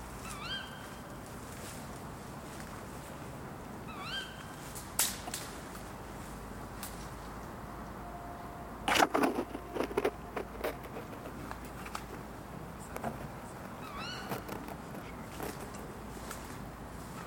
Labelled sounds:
Tawny Owl (Strix aluco)
- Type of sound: call